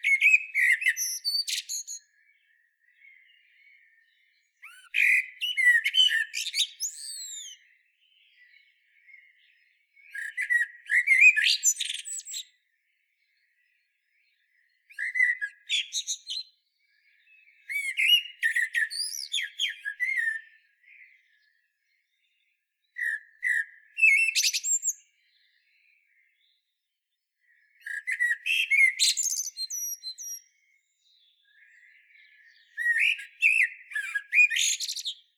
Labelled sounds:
Common Blackbird (Turdus merula)
- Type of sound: song